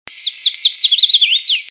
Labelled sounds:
Mangrove Warbler (Setophaga petechia)
- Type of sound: song
- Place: Celestun, Yucatan, Mexico